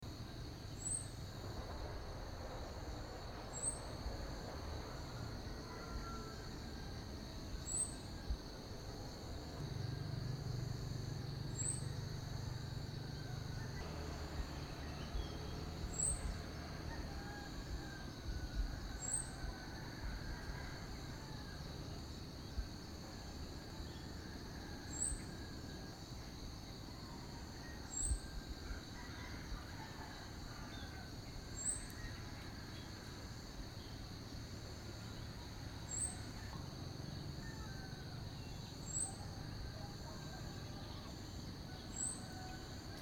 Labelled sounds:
Scarlet-headed Flowerpecker (Dicaeum trochileum)
- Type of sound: call
- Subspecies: trochileum
- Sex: female
- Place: Payangan, Kabupaten Gianyar, Bali, Indonesia
- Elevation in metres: 700
- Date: 2015-10-23 07:30
- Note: female feeding slowly amongst the leaves of a short tree